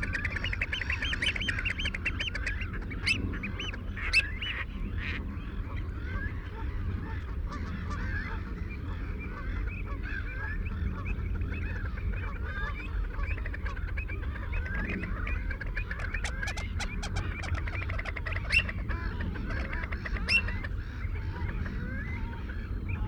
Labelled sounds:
Pied Avocet (Recurvirostra avosetta)